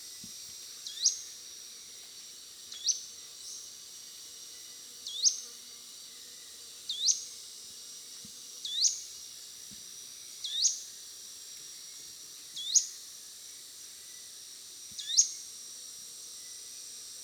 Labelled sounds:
Plain Xenops (Xenops minutus)